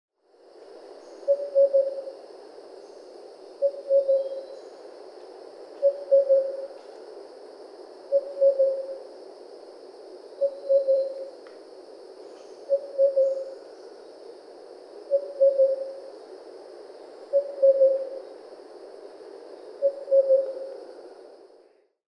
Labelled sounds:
Sunda Cuckoo (Cuculus lepidus)